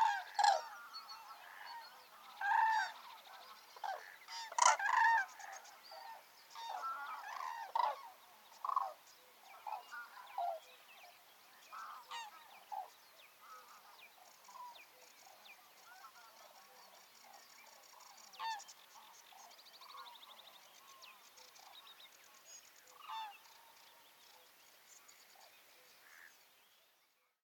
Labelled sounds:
Common Crane (Grus grus)
- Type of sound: flight call